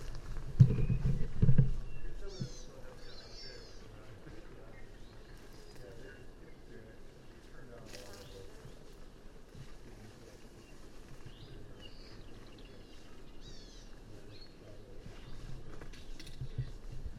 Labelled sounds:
Hawaii Amakihi (Chlorodrepanis virens)
- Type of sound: call